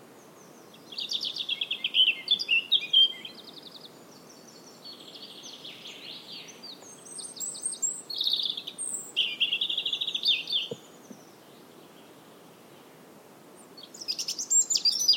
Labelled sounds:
European Robin (Erithacus rubecula)
- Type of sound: song